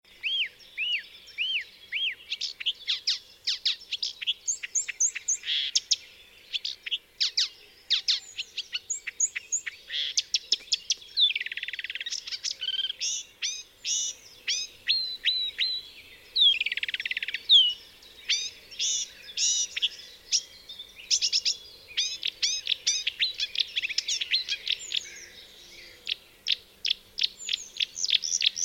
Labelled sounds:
Marsh Warbler (Acrocephalus palustris)
- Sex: male
- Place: Arrondissement d’Ath (near Beloeil), Hainaut, Wallonia, Belgium
- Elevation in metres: 60
- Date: 2021-05-31 07:00